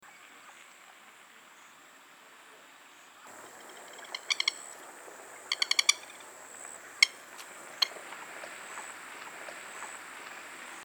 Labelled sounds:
Long-toed Lapwing (Vanellus crassirostris)
- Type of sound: call
- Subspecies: crassirostris
- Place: Lake Manyara National Park, road loop to lake, Babati, Arusha, Tanzania
- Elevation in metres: 950
- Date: 2017-10-31 15:17